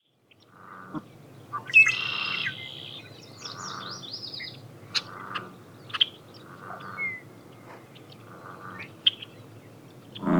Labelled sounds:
Red-winged Blackbird (Agelaius phoeniceus)
- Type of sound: call, song
- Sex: male
- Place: Carman Valley, Sierra County, California, United States
- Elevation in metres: 1500
- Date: 2013-06-11 06:30
- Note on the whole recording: Taken from long soundscape